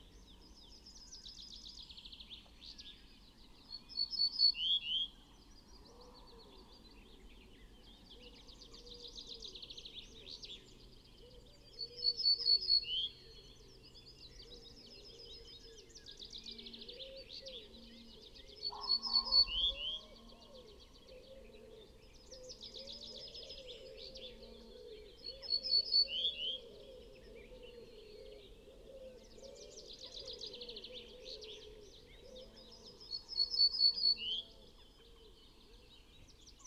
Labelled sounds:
Ortolan Bunting (Emberiza hortulana)
- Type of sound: song